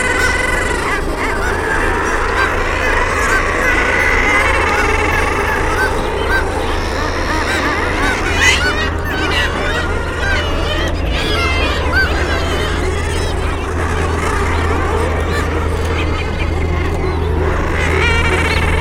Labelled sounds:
Common Murre (Uria aalge)
- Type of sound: call